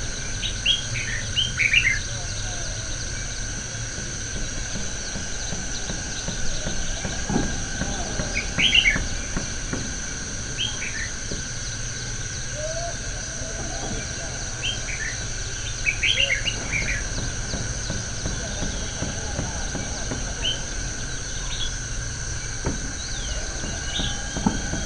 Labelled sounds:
Red-whiskered Bulbul (Pycnonotus jocosus)
- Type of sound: call